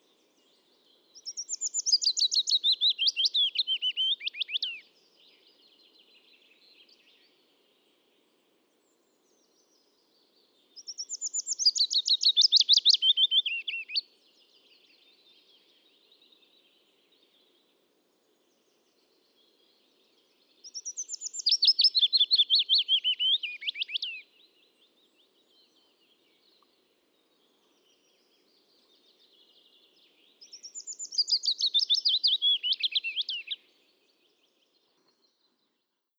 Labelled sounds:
Willow Warbler (Phylloscopus trochilus)
- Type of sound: song